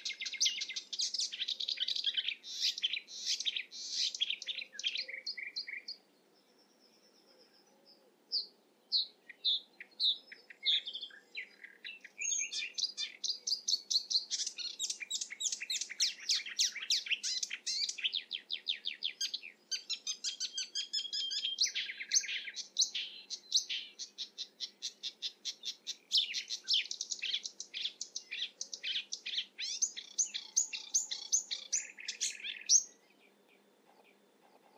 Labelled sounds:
Marsh Warbler (Acrocephalus palustris)
- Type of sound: song